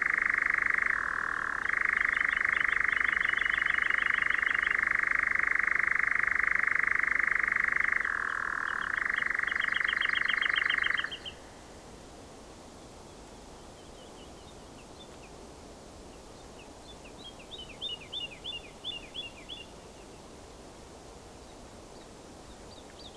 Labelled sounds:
European Nightjar (Caprimulgus europaeus)
- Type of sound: song